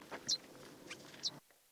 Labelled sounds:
Sinai Rosefinch (Carpodacus synoicus)
- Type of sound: flight call
- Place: Jordan Feynan, Jordan
- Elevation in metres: 140
- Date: 2009-02-18 10:00